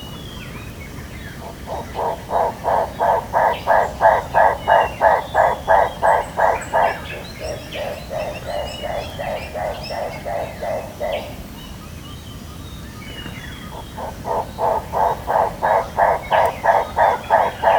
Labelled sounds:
Knysna Turaco (Tauraco corythaix)